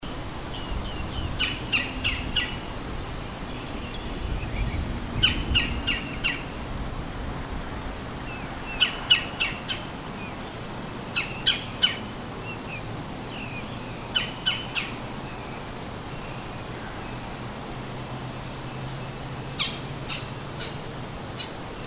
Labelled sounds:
Red-bellied Woodpecker (Melanerpes carolinus)
- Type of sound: call
- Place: Knoxville, Tennessee, United States
- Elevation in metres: 300
- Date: 2010-09-30